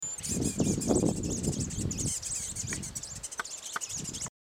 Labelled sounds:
Black-capped Warbling Finch (Microspingus melanoleucus)
- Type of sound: alarm call
- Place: Departamento de Paysandú, Uruguay
- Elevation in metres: 90
- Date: 2015-10-11 12:00